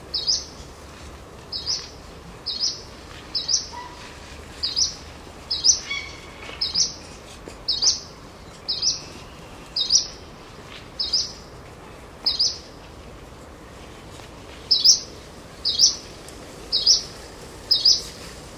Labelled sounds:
Hume's Leaf Warbler (Phylloscopus humei)
- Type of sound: call